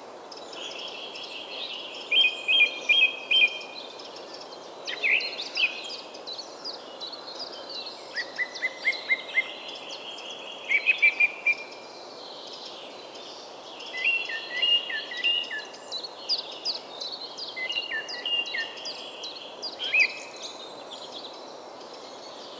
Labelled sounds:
Song Thrush (Turdus philomelos)
- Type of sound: song